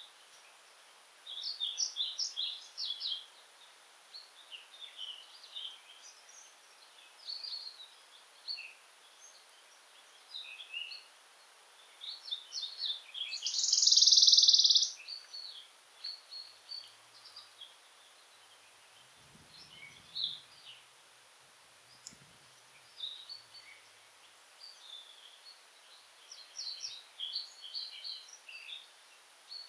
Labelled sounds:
Western Bonelli's Warbler (Phylloscopus bonelli)
- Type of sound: song